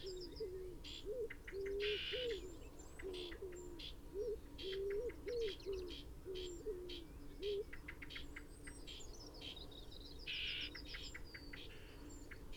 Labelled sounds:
Common Whitethroat (Curruca communis)
- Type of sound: call